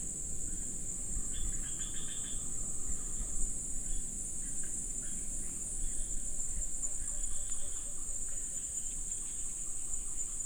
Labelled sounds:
Palau Nightjar (Caprimulgus phalaena)
- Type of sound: song